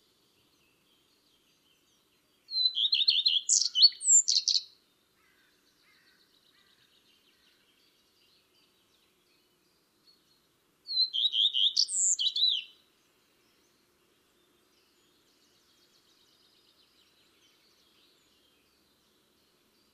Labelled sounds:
Common Redstart (Phoenicurus phoenicurus)
- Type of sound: song